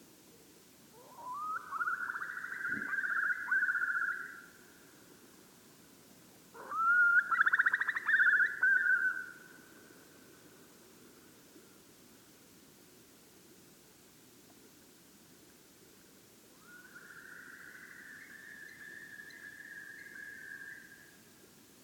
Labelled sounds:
Eurasian Curlew (Numenius arquata)
- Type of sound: call, song
- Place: Courtils, Manche, Normandy, France
- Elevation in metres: 0
- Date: 2021-02-21 20:00